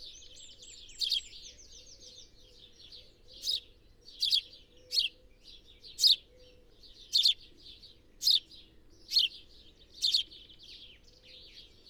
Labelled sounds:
House Sparrow (Passer domesticus)
- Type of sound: call